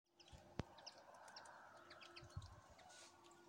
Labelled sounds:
Common Linnet (Linaria cannabina)
- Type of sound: call, flight call
- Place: Kupina, Općina Oprisavci, Brodsko-posavska županija, Croatia
- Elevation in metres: 80
- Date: 2020-03-24 14:00